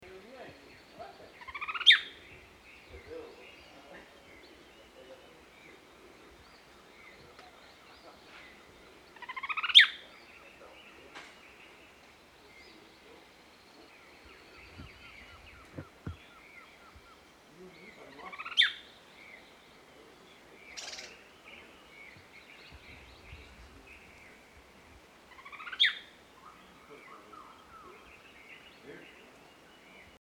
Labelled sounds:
Greyish Mourner (Rhytipterna simplex)
- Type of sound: song
- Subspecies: simplex
- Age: adult
- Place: Mata dos Caetés, Vargem Alta-ES, Espírito Santo, Brazil
- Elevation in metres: 950
- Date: 2020-11-27 06:00